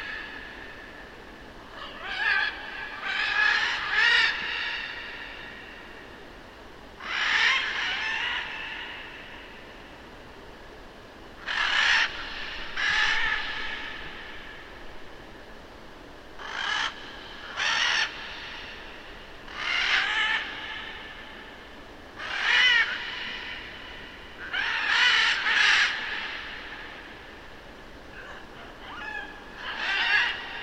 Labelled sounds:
Military Macaw (Ara militaris)
- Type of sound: call